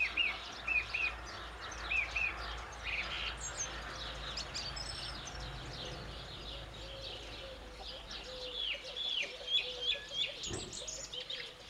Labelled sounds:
Song Thrush (Turdus philomelos)
- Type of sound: song